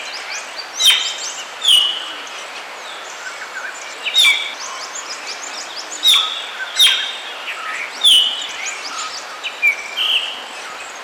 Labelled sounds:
Sri Lanka Hill Myna (Gracula ptilogenys)
- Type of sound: call
- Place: Kudawa town, Ratnapura, Sabaragamuwa Province, Sri Lanka
- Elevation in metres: 300
- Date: 2007-03-09 06:30
- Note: 2-4 birds in big trees above the river, opposite Blue Magpie Lodge